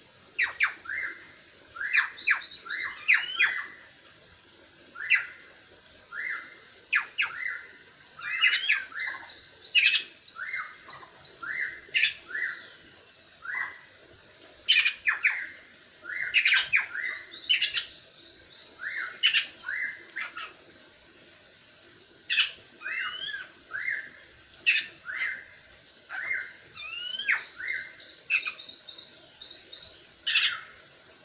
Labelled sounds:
Black-chested Jay (Cyanocorax affinis)